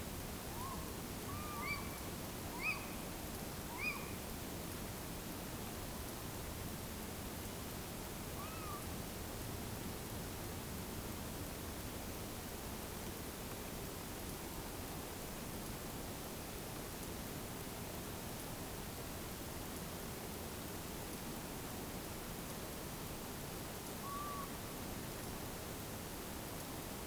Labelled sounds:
Little Owl (Athene noctua)